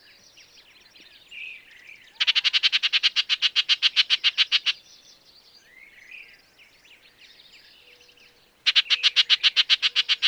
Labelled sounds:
Bullock's Oriole (Icterus bullockii)